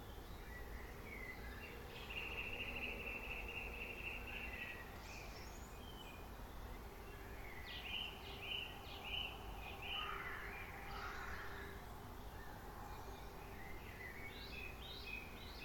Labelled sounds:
Song Thrush (Turdus philomelos)
- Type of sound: song